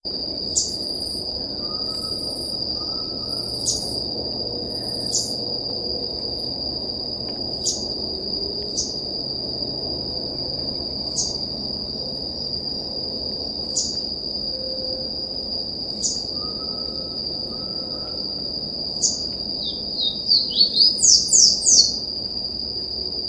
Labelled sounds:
Golden-crowned Warbler (Basileuterus culicivorus)
- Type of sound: call, song
- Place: Santo Antônio do Leverger, Santo Antônio do Leverger, Mato Grosso, Brazil
- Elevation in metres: 150
- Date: 2013-12-14 09:00